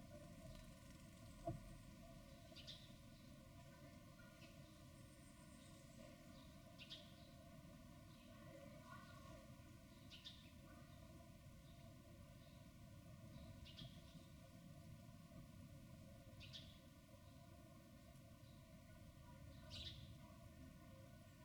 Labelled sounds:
House Sparrow (Passer domesticus)